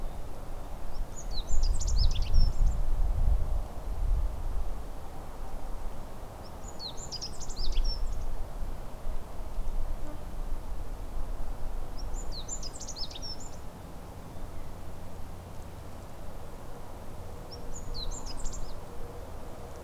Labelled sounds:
Rock Bunting (Emberiza cia)
- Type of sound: song
- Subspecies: cia
- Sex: male
- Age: adult
- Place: Vác, Vác District, Pest County, Hungary
- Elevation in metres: 360
- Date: 2014-04-01 08:15
- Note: Not modified. Open rocky surfaces surrounded by woodland